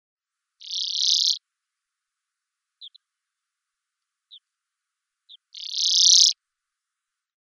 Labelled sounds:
Lesser Redpoll (Acanthis cabaret)
- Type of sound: song
- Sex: female, male
- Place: Vysoké Tatry, Poprad, Prešovský kraj, Slovakia
- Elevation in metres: 1800
- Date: 2017-05-08 14:00
- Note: in breeding subcolony